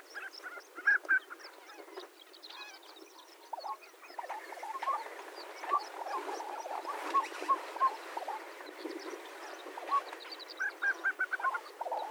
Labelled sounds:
Lesser Prairie Chicken (Tympanuchus pallidicinctus)